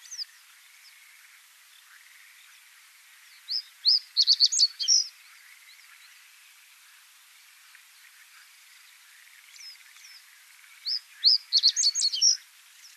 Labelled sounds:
Common Reed Bunting (Emberiza schoeniclus)
- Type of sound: song
- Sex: male
- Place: Auvers, Manche, Normandie, France
- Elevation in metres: 0
- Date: 2019-06-11 15:00